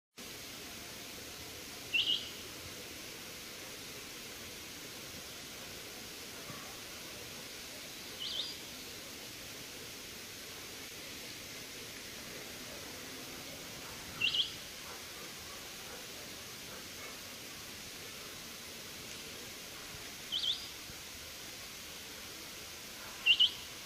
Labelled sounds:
Chilean Tinamou (Nothoprocta perdicaria)
- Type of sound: call
- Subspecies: perdicaria
- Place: Mahuida, La Reina, Santiago, Chile
- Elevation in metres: 800
- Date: 2009-08-16 20:00
- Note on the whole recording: Night Sound, Chilean name: Perdiz Chilena More info: